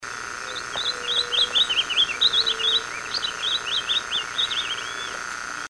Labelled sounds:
Ultramarine Grosbeak (Cyanoloxia brissonii)
- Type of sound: song
- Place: Miracatu, Sao Paulo State, Brazil
- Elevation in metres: 40